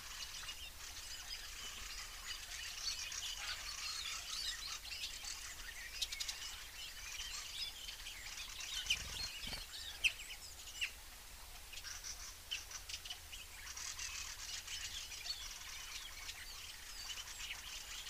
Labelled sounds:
Mistle Thrush (Turdus viscivorus)